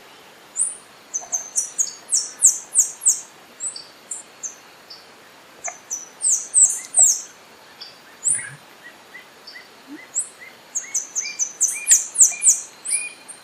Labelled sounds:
Saffron-billed Sparrow (Arremon flavirostris)
- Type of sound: call, song
- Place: Santa Rita do Novo Destino, Goiás, Chácara Jayrson, Brazil
- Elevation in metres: 500
- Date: 2022-06-18 8:00